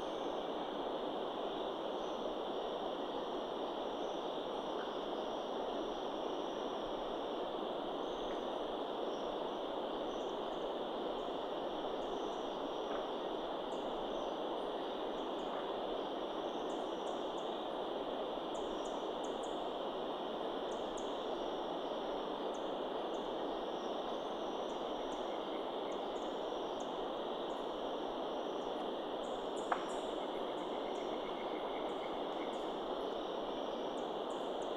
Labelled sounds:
Usambara Eagle-Owl (Bubo vosseleri)
- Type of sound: song